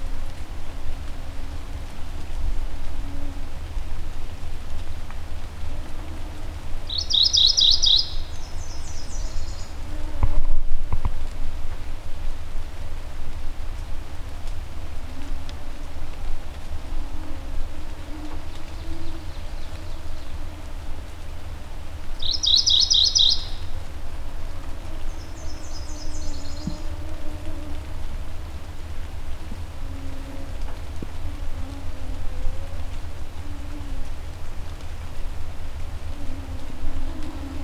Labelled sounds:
Mourning Warbler (Geothlypis philadelphia)
- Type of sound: song